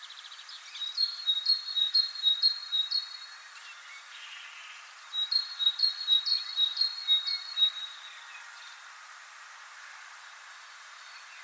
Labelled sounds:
Great Tit (Parus major)
- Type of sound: song
- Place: Langgewann, Heidelberg, Baden-Württemberg, DE (49.422, 8.678), Germany
- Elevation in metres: 110
- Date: 2021-03-21 12:58